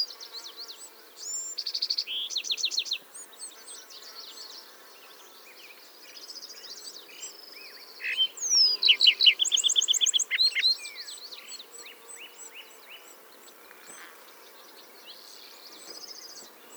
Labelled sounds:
Lark Sparrow (Chondestes grammacus)
- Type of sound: song